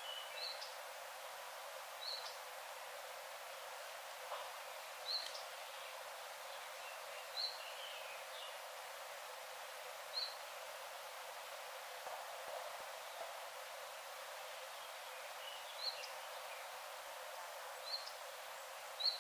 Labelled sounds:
Common Redstart (Phoenicurus phoenicurus)
- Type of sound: call